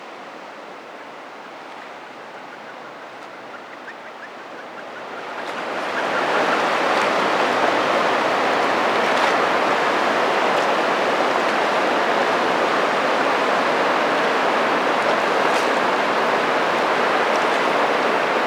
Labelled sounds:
Harlequin Duck (Histrionicus histrionicus)
- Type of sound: call, song
- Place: Northeastern Region, Iceland
- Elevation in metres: 260
- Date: 2018-07-28 18:00